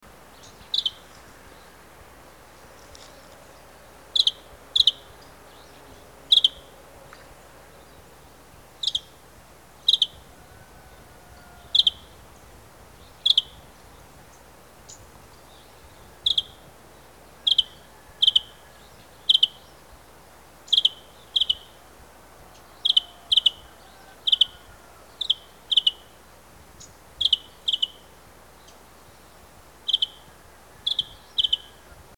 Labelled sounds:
Long-tailed Silky-flycatcher (Ptiliogonys caudatus)
- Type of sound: call
- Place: Near Alberque de Montana, Carretera Interamericana, San Jose, Costa Rica
- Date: 1993-11-24